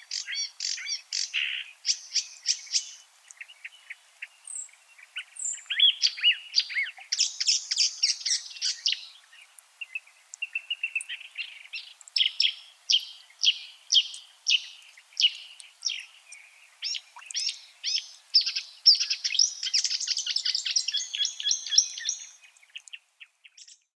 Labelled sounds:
Marsh Warbler (Acrocephalus palustris)
- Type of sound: song